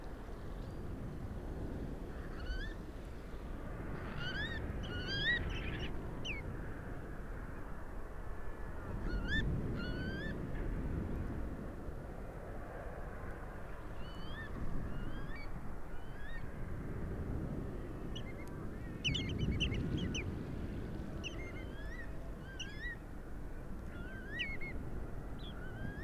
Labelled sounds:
Eurasian Curlew (Numenius arquata)
- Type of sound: call, flight call
- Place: Budle Bay, Northumberland, England, United Kingdom
- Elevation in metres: 0
- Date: 2019-11-02 06:22